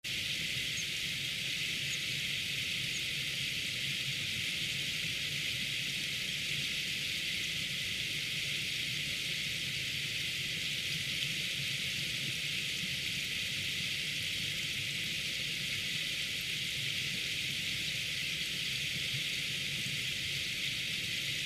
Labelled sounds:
White-throated Dipper (Cinclus cinclus)
- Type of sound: begging call, call, song
- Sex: female, male
- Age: juvenile
- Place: Selva de Irati, Spain
- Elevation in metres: 800
- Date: 2017-04-28